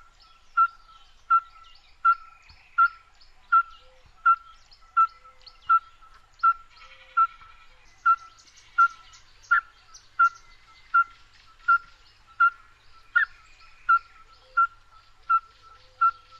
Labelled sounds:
Yellow-fronted Tinkerbird (Pogoniulus chrysoconus)
- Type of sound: song